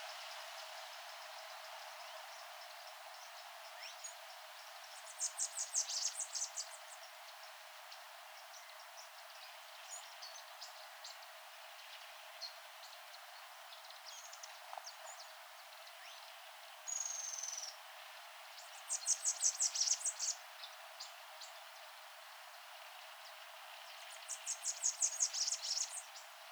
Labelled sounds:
Bananaquit (Coereba flaveola)
- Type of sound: song